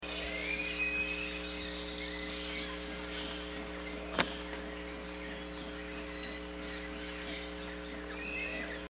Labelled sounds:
Olivaceous Piculet (Picumnus olivaceus)
- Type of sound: song
- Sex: female, male
- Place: Los Chiles, Provincia de Alajuela, Costa Rica
- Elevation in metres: 50
- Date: 2019-07-18 07:00